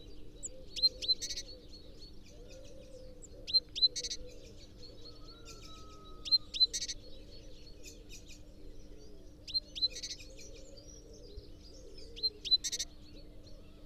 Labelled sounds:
Great Tit (Parus major)
- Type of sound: call